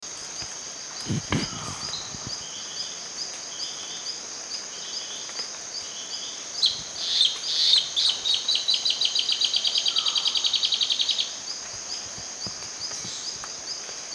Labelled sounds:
Striated Antbird (Drymophila devillei)
- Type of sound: song
- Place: Madre de Dios, Pantiacolla, Peru
- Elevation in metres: 450
- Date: 2011-10-14